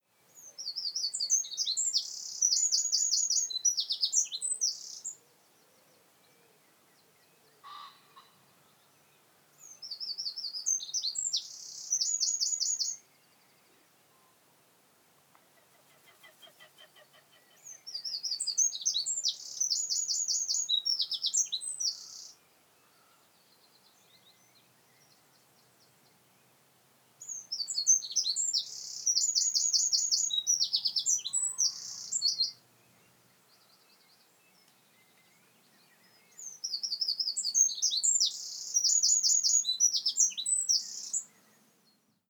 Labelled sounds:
Eurasian Wren (Troglodytes troglodytes)
- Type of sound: song
- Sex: male
- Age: adult
- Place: Underhill Farm, Peak National Park, Staffordshire, England, United Kingdom
- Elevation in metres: 375
- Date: 2020-03-25 05:30
- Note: AB stereo, unattended, LOM Usi mics